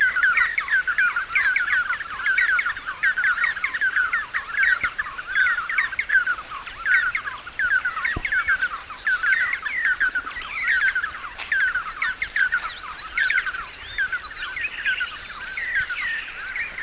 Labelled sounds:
D'Arnaud's Barbet (Trachyphonus darnaudii)
- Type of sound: song
- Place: near Mkomazi NP, Tanzania
- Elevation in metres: 1000
- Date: 2019-04-01 07:30